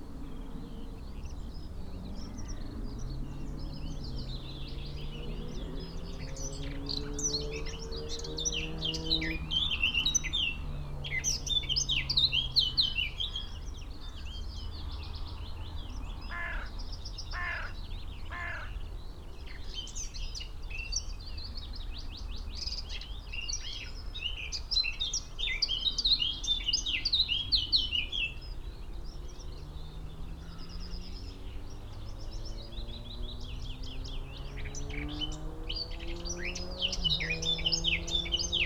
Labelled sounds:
Eurasian Blackcap (Sylvia atricapilla)
- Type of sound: song